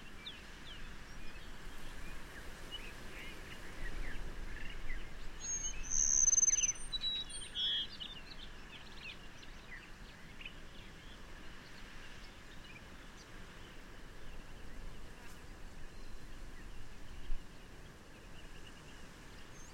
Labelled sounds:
Cassin's Sparrow (Peucaea cassinii)
- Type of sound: song